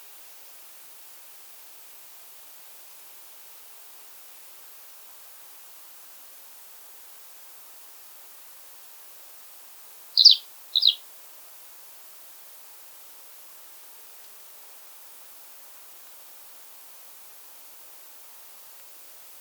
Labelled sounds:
Eurasian Skylark (Alauda arvensis)
- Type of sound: flight call, nocturnal flight call
- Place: Arnhem, Arnhem, Gelderland, Netherlands
- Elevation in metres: 10
- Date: 2019-10-13 00:44